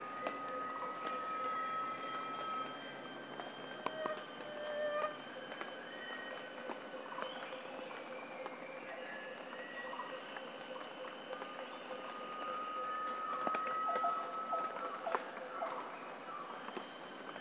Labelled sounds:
Garnet Pitta (Erythropitta granatina)
- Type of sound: song
- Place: Seribu Riam, Murung Raya, Central Kalimantan, Indonesia
- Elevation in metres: 850
- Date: 2014-04-13 15:00